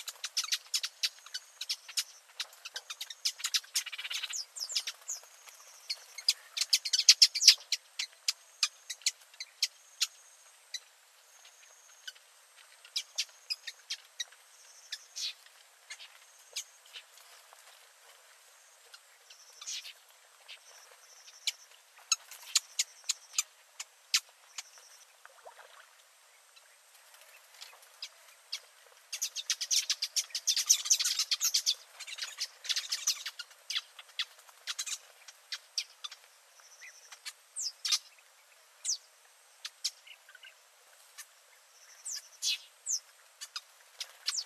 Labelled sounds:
Black-headed Weaver (Ploceus melanocephalus)